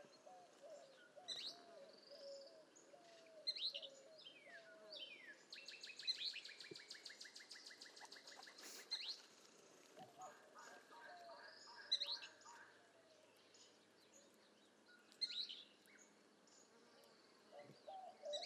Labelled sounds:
Thick-billed Kingbird (Tyrannus crassirostris)
- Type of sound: call